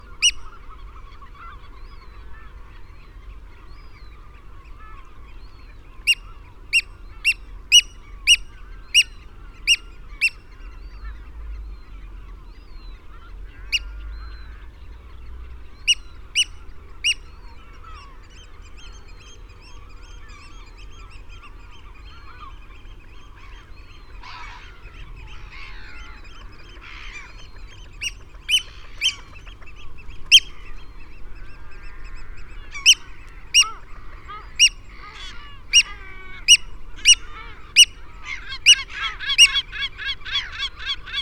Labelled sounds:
Eurasian Oystercatcher (Haematopus ostralegus)
- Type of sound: alarm call, call, flight call
- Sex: female, male
- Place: Suffolk Coastal District, Suffolk, England, United Kingdom
- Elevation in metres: 0
- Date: 2009-06-18 04:55